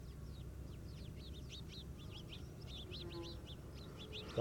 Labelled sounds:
House Sparrow (Passer domesticus)
- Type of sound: flight call
- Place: Carolles, Manche, Normandie, France
- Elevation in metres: 60
- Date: 2021-09-22 10:00
- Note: Oiseaux en migrations